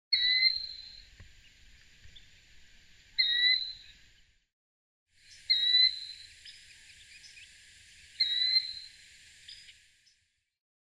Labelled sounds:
Killdeer (Charadrius vociferus)
- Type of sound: call
- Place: Puerto El Triunfo, Usulutan, El Salvador
- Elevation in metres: 30
- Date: 2013-11-10 11:00
- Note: It osunds like one recording, but there are two different recordings made at ANP Chaguantique, Usulután